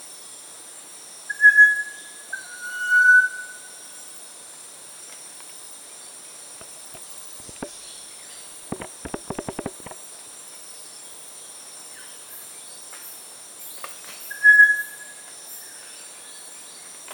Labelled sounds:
Bornean Black Magpie (Platysmurus aterrimus)
- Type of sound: call, song
- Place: Danum Valley Field Centre, Sabah, Malaysia
- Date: 2019-09-30 15:50
- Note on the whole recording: A pair of birds seen and another heard calling from far away. Of the two birds seen, only one called - the main bird in this recording. The other, further bird can be heard very faintly in this recording as well. The grating call around 47 seconds is also from the Black Magpie